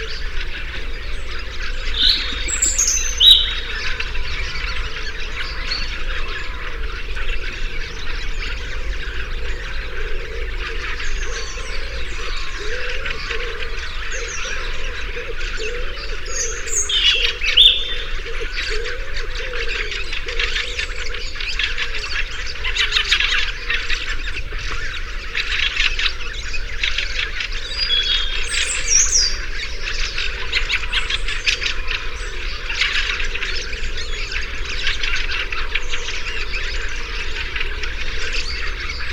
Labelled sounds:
Fieldfare (Turdus pilaris)